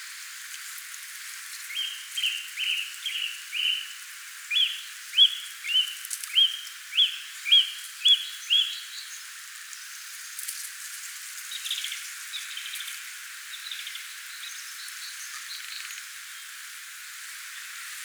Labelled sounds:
Song Thrush (Turdus philomelos)
- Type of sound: song